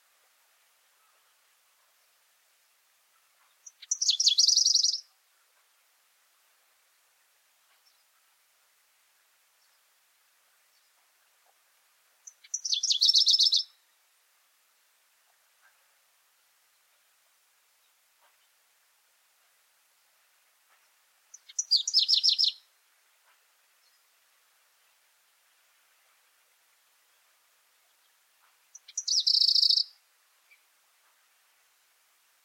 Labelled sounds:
Yellow-streaked Warbler (Phylloscopus armandii)
- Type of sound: song
- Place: Qinghai; Nanqian Forest, China
- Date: 2005-06-11
- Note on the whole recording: Previously published on AVoCet as AV4285. Certainty: not specifically indicated; recordist normally sees birds recorded and indicates if any question. GPS: Threatened Birds of Asia. noise reduction